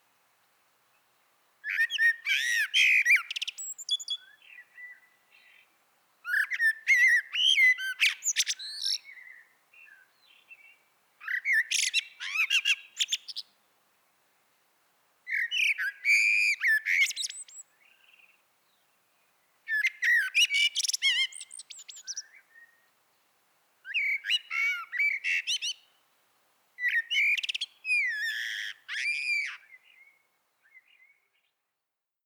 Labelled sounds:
Common Blackbird (Turdus merula)
- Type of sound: song